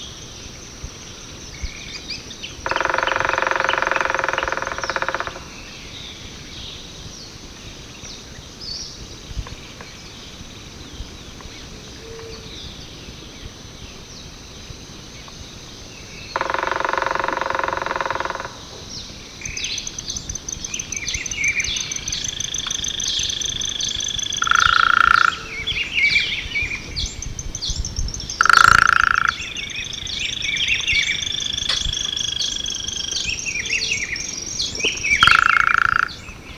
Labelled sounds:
Scarlet-backed Woodpecker (Veniliornis callonotus)